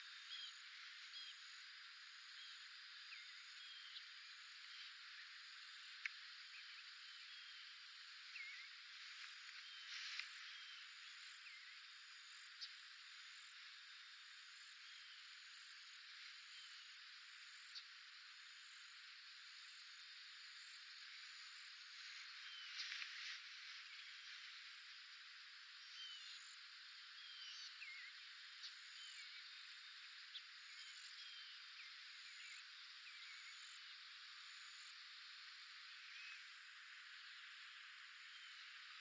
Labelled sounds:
Eastern Bluebird (Sialia sialis)
- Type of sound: flight call
- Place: Norman, Cleveland County, Oklahoma, United States
- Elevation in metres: 360
- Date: 2019-09-17 08:00